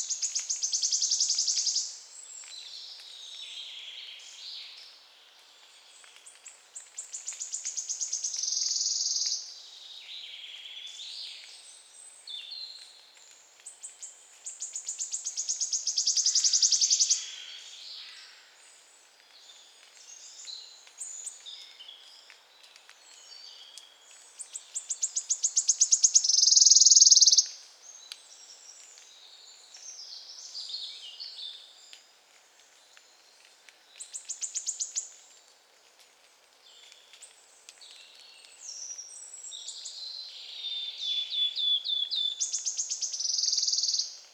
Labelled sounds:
Wood Warbler (Phylloscopus sibilatrix)
- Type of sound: song